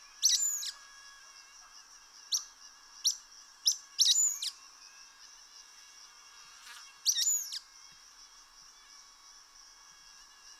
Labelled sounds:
Sulphur-bellied Flycatcher (Myiodynastes luteiventris)
- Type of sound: song
- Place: Chemuyil predio el venado Tulum, Quintana Roo, Mexico
- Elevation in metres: 10
- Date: 2018-06-29 08:00